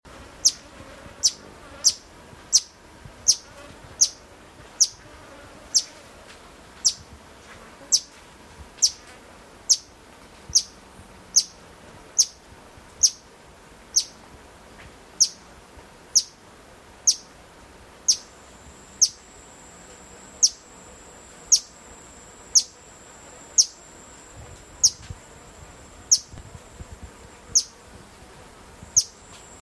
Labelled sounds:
Green-crowned Brilliant (Heliodoxa jacula)
- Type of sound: call
- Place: Cerro Gaital, Anton, Cocle, Panama
- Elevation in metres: 950
- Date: 2007-06-09 10:00
- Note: A very territorial bird, seen calling near favored flowers for several weeks